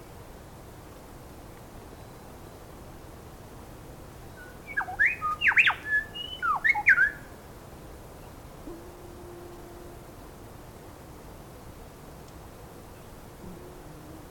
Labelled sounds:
Whiskered Wren (Pheugopedius mystacalis)